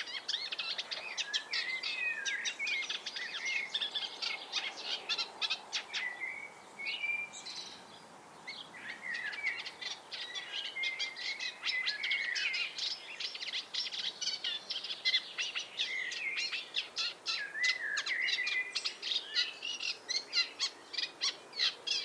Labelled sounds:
Eurasian Reed Warbler (Acrocephalus scirpaceus)
- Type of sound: song